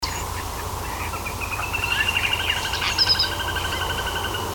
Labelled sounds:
Little Grebe (Tachybaptus ruficollis)
- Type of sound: song
- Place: Huddinge, Huddinge Municipality, Stockholms län, Sweden
- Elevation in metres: 30
- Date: 2019-05-04 21:45